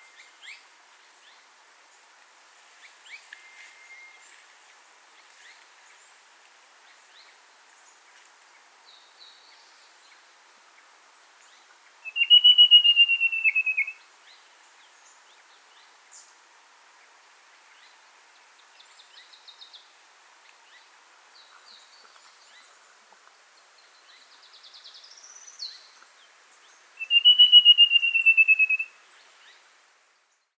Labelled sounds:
Slaty-crowned Antpitta (Grallaricula nana)
- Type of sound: song